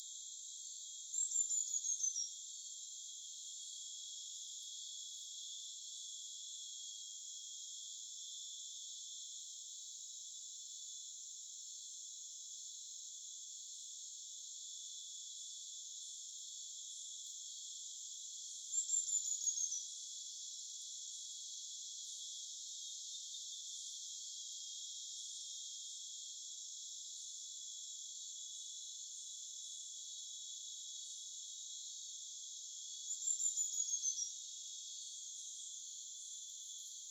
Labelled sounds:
Rio Madeira Stipplethroat (Epinecrophylla amazonica)
- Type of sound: song
- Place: 10km West of Nueva Esperanza, Federico Roman, Pando Department, Bolivia
- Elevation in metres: 140
- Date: 2021-08-22 08:21
- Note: needed a high-pass at 4.5 kHz to get rid of the enormous insect noise